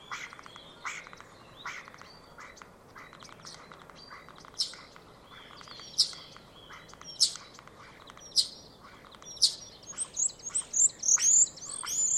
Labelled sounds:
Common Starling (Sturnus vulgaris)
- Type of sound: song